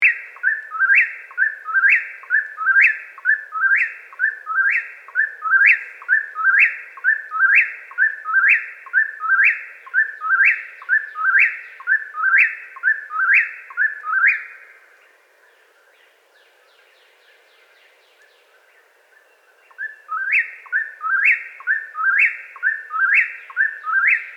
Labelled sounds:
Eastern Whip-poor-will (Antrostomus vociferus)
- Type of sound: song
- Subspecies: vociferus
- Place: Buffalo National River, Madison Co., Arkansas, United States
- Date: 2009-04-26 05:15